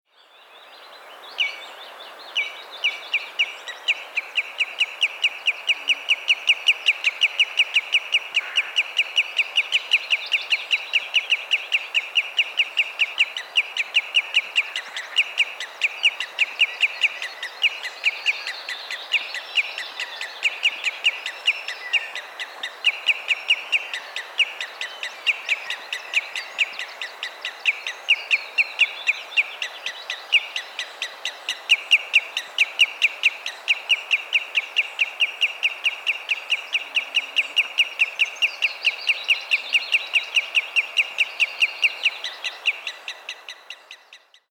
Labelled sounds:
Common Greenshank (Tringa nebularia)
- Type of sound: alarm call
- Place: Nuojua, Vaala, Kainuu, Finland
- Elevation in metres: 100
- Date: 2020-07-08 08:30